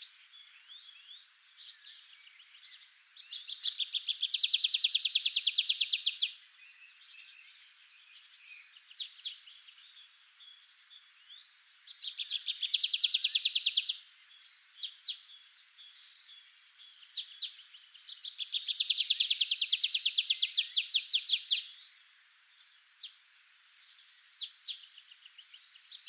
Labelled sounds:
Tree Pipit (Anthus trivialis)
- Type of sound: song